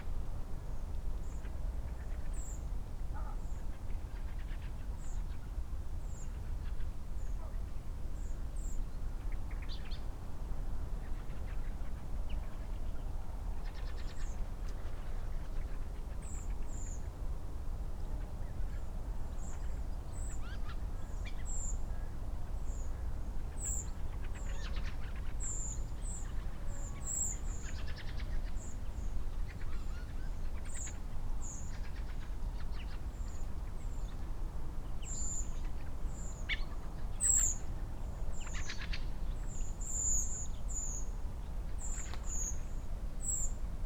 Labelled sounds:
Redwing (Turdus iliacus)